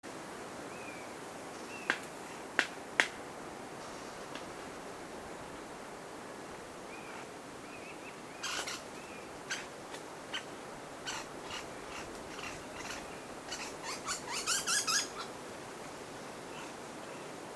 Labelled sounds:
White-backed Woodpecker (Dendrocopos leucotos)
- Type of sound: call
- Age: juvenile
- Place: Toysi, Batyrevskiy rayon, Chuvash Republic, Russian Federation
- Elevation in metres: 90
- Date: 2014-07-26 10:00